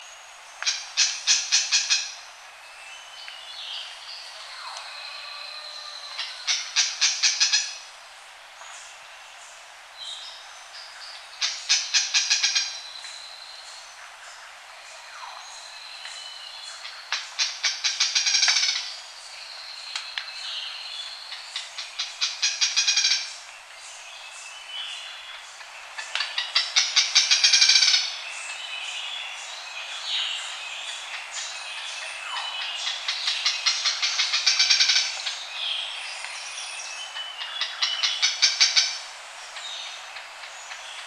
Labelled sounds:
Lineated Foliage-gleaner (Syndactyla subalaris)
- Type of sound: song
- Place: San Isidro lodge, Napo, Ecuador
- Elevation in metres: 1800
- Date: 2006-02-21 06:30
- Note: ID certainty 100%. (Archiv. tape 194 side A track 14 seq. A)